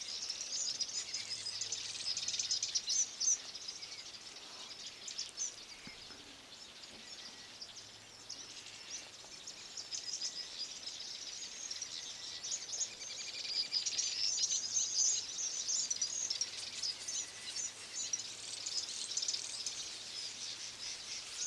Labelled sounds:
Southern Red Bishop (Euplectes orix)